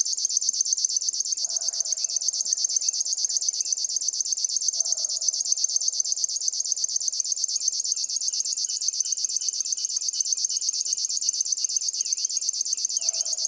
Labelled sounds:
River Warbler (Locustella fluviatilis)
- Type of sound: song